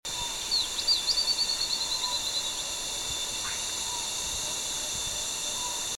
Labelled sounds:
Violet Cuckoo (Chrysococcyx xanthorhynchus)
- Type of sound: song
- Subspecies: amethystinus
- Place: Mindanao: Bislig; PICOP, Philippines
- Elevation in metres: 100
- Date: 2010-04-18